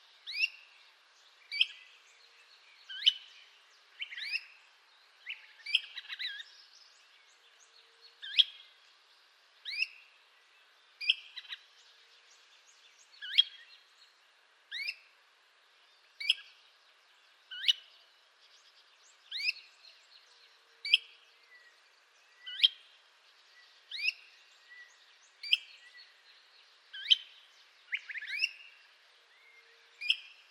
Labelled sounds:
Nutting's Flycatcher (Myiarchus nuttingi)
- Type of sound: dawn song